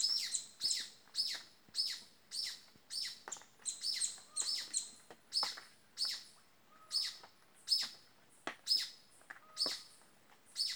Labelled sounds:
Streak-capped Treehunter (Thripadectes virgaticeps)
- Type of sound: song